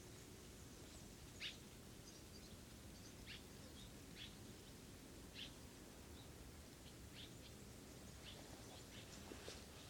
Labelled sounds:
Red-rumped Swallow (Cecropis daurica)
- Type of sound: flight call
- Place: Leucate, Aude, Occitanie, France
- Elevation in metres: 0
- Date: 2021-03-31 09:00